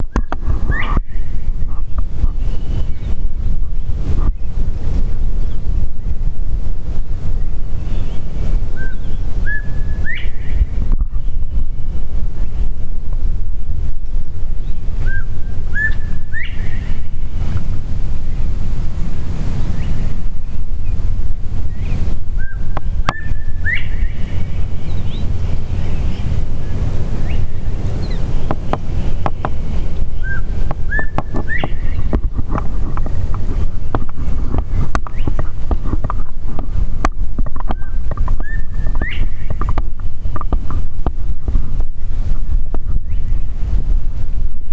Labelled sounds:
Northern Bobwhite (Colinus virginianus)
- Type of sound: song
- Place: Mims, Brevard County, Florida, United States
- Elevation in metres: 0
- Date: 2023-02-06 10:30
- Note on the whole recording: Unmodified recording. This recording made soon after XC778950. Singing Bob-white! in the palmetto scrub where they were only calling, not singing, a few days ago. Songs are closer to recordist than on previous recording, and not quite 10 seconds apart. The extra note is consistent. A distant bird replies. Sunny. Temperature about 55 degrees F. Wind increasing